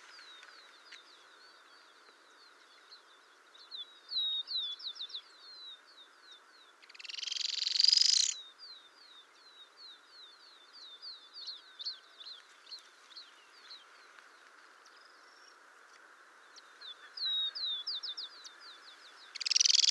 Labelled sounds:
Austral Canastero (Asthenes anthoides)
- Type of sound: song